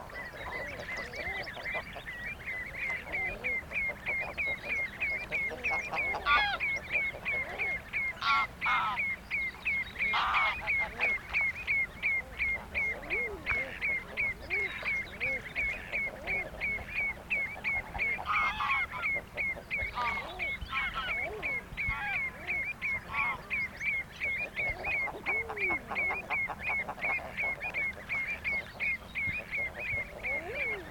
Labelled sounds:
Common Redshank (Tringa totanus)
- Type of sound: call
- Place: Falsterbo, Nabben - the tip only, Sweden
- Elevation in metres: 2
- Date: 2010-05-20 05:05
- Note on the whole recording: Also heard but weak, common whitethroat, mallard